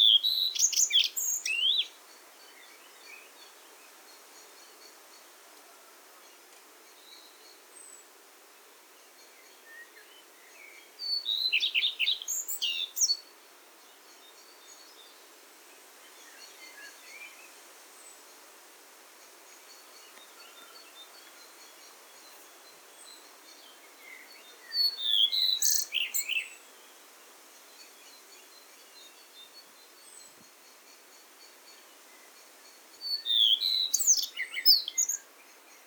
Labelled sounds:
Common Redstart (Phoenicurus phoenicurus)
- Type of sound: song